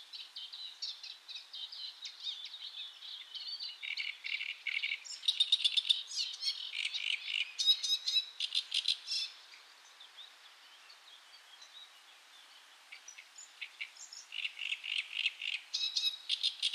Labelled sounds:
Great Reed Warbler (Acrocephalus arundinaceus)
- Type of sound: song